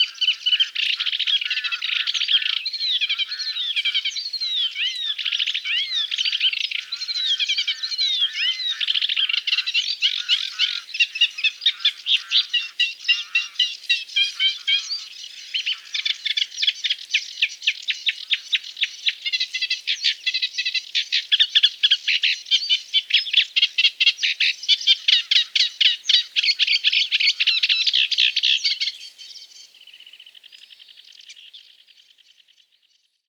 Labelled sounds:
Eurasian Reed Warbler (Acrocephalus scirpaceus)
- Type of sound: song